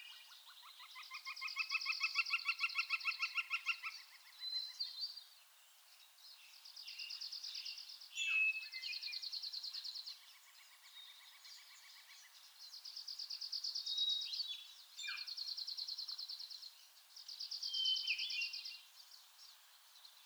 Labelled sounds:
Hermit Thrush (Catharus guttatus)
- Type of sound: song